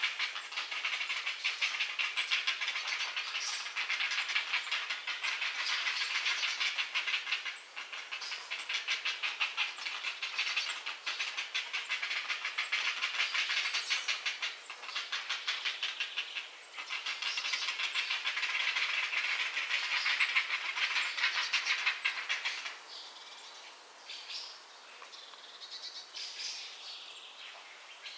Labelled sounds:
Grey Heron (Ardea cinerea)